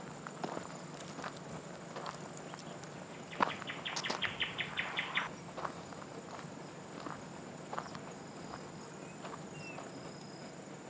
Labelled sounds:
Grey-backed Camaroptera (Camaroptera brevicaudata)
- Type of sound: song
- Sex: male
- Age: adult
- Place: Bissau, Bissau, Guinea-Bissau
- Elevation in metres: 30
- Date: 2020-01-12 11:16